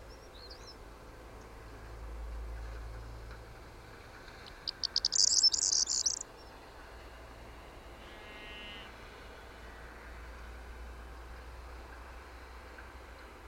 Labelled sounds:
Corn Bunting (Emberiza calandra)
- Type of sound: song